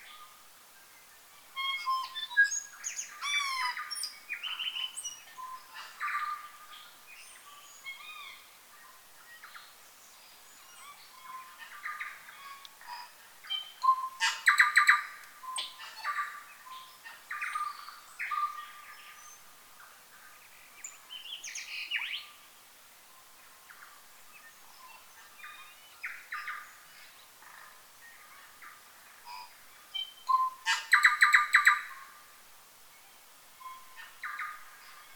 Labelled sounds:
Tui (Prosthemadera novaeseelandiae)
- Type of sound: song